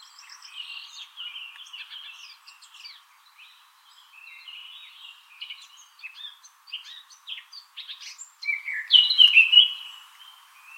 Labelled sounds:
Eurasian Blackcap (Sylvia atricapilla)
- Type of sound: song